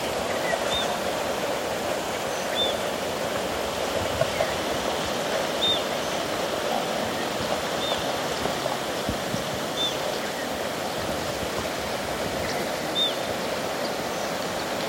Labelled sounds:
Red-breasted Flycatcher (Ficedula parva)
- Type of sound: call
- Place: Sinhagad valley, Pune, Maharashtra, India
- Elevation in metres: 750
- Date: 2011-01-28 10:53